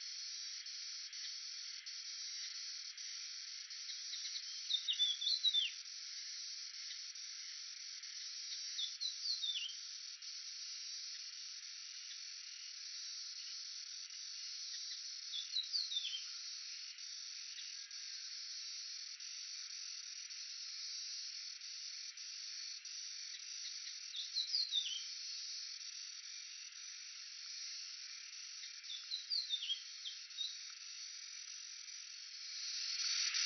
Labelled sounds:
Livingstone's Flycatcher (Erythrocercus livingstonei)